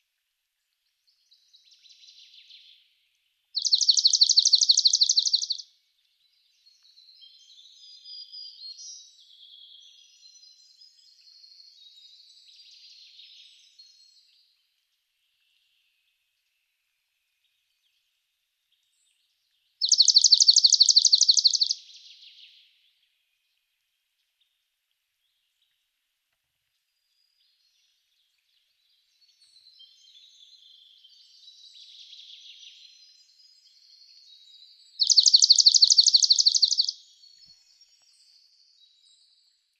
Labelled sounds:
Swamp Sparrow (Melospiza georgiana)
- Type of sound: song